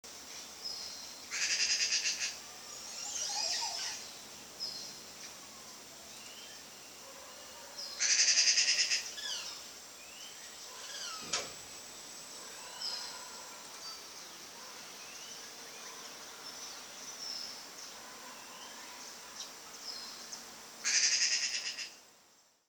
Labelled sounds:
Snail Kite (Rostrhamus sociabilis)
- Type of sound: call
- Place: Lago de Yojoa (Sector Honduyate Marina), Santa Cruz de Yojoa, Cortés, Honduras
- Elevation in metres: 650
- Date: 2014-11-13 16:30
- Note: This was a juvenile calling while perching on a drainage pipe on the marina, some 1.5 meters above the water surface